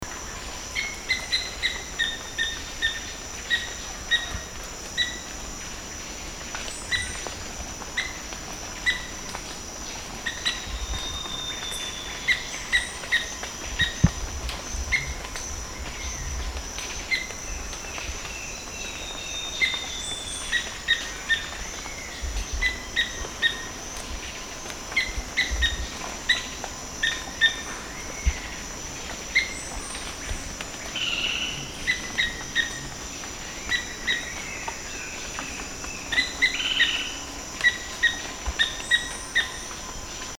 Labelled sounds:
Boat-billed Tody-Tyrant (Hemitriccus josephinae)
- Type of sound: call, song
- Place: Manaus, Amazonas, Brazil
- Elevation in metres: 120
- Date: 2022-09-10 07:00